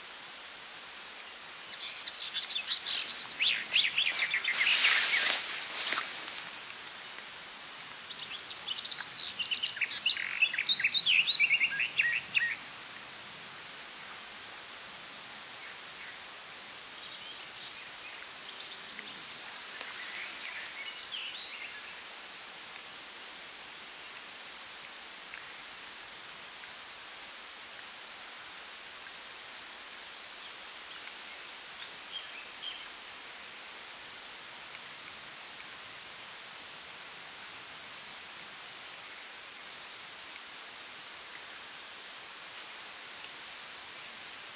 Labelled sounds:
Garden Warbler (Sylvia borin)
- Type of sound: song